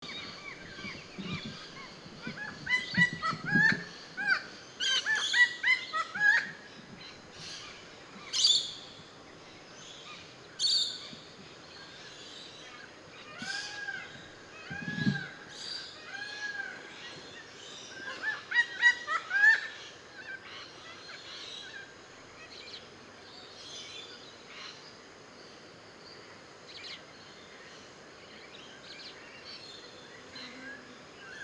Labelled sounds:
Noisy Friarbird (Philemon corniculatus)
- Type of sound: song
- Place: Mary Farms, Queensland, Australia
- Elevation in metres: 360
- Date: 2011-11-05 06:30